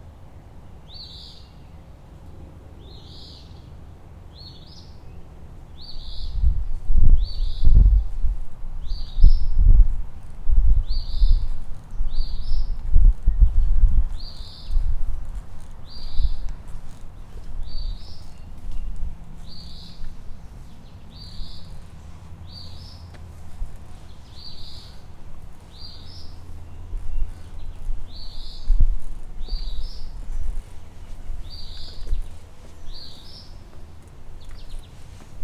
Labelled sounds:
Eastern Phoebe (Sayornis phoebe)